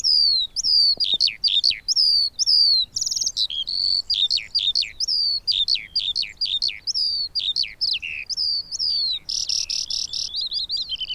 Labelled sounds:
Eurasian Skylark (Alauda arvensis)
- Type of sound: song
- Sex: male
- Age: adult
- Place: Pointe d'Aiguillon (near L'Aiguillon-la-Presqu'ile), Vendée, Pays de la Loire, France
- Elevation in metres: 0
- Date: 2022-06-10 11:00
- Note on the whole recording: Vegetated dune. Flight song